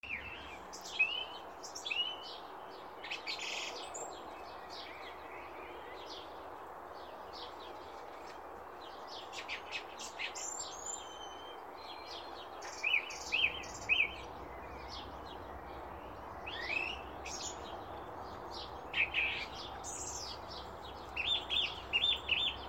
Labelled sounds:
Song Thrush (Turdus philomelos)
- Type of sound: song
- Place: City of Winchester (near Hursley), Hampshire, England, United Kingdom
- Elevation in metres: 120
- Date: 2017-05-26 19:30
- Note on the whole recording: It was perched in a small tree